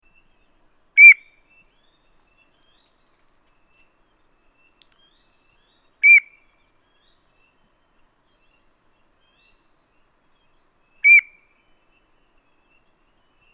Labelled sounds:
Oxapampa Antpitta (Grallaria centralis)
- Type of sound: song
- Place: Apalla-Andamarca Road, Junin, Peru
- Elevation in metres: 2700
- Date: 2011-10-01 17:15
- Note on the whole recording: natural vocalization; from a bird sitting low (~1m) in a shrubby tangle. Bird seen well; it looked like the illustration in the book of Chestnut Antpitta except it had a paler creamy-colored stripe running up the middle of its belly and had no barring at all on the small patch of white feathering around its legs